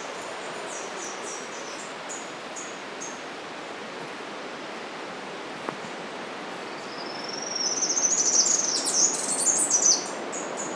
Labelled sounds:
Three-striped Warbler (Basileuterus tristriatus)